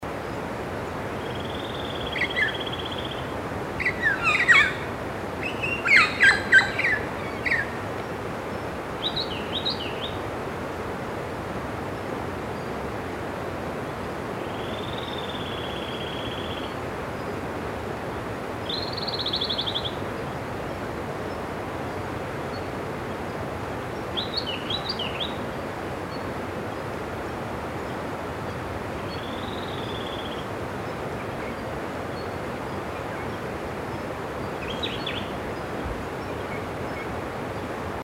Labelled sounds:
White-winged Robin (Peneothello sigillata)
- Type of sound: call, song
- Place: 'Ambua Lodge', Southern Highlands, Papua New Guinea
- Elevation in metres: 2030
- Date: 2006-12-25 15:25
- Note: Seen well. Tape ref. B 409-421